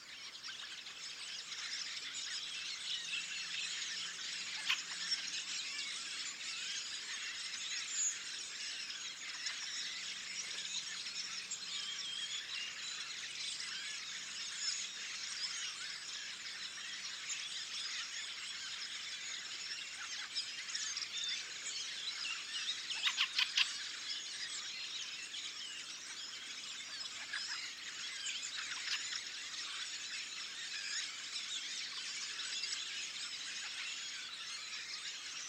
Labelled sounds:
Redwing (Turdus iliacus)
- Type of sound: song